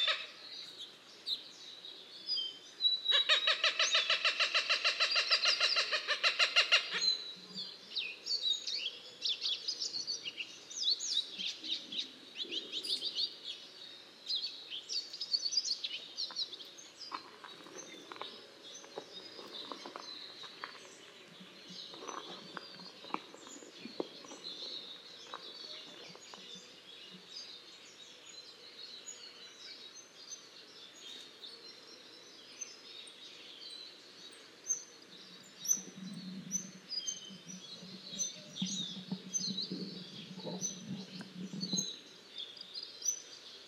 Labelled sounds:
Cooper's Hawk (Accipiter cooperii)
- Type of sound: call